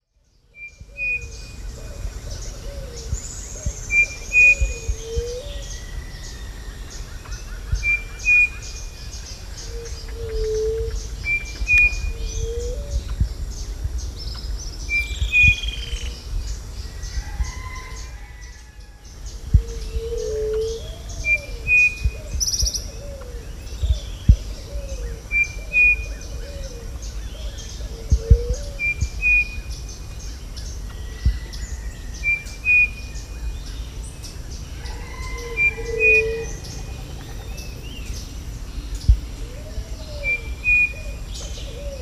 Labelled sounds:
Striped Cuckoo (Tapera naevia)
- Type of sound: song
- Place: Bocana de Puriscal, San José, Costa Rica
- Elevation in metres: 650
- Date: 2019-04-05 10:00